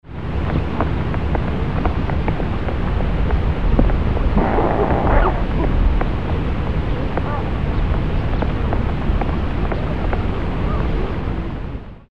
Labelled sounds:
White-tufted Grebe (Rollandia rolland)
- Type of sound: song
- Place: La Verdosa, 25 de Mayo, Buenos Aires, Argentina
- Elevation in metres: 25
- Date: 2001-10-20